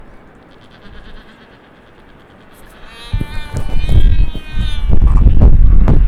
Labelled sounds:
Black-browed Albatross (Thalassarche melanophris)
- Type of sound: song
- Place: Sourcil Noir, France
- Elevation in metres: 60
- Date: 2022-12-12 10:00